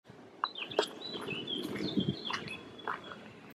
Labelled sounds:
Eurasian Blackcap (Sylvia atricapilla)
- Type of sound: song
- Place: Inarzo, Provincia di Varese, Lombardia, Italy
- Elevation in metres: 240
- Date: 2017-05-16 09:00